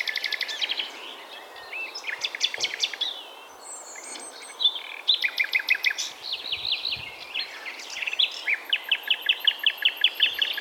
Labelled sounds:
Common Nightingale (Luscinia megarhynchos)
- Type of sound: song